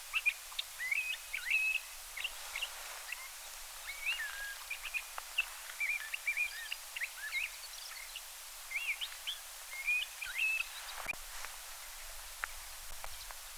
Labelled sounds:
LeConte's Thrasher (Toxostoma lecontei)
- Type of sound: song